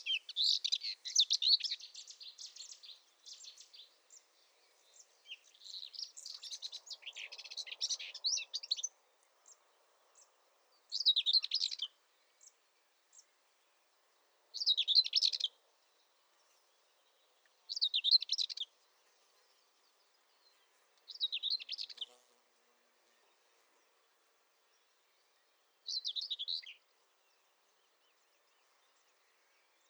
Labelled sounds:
Common Whitethroat (Curruca communis)
- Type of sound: song